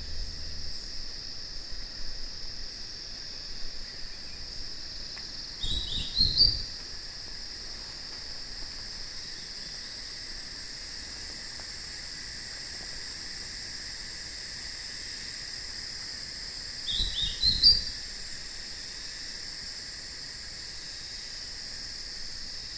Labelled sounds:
Citrine Canary-flycatcher (Culicicapa helianthea)
- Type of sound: song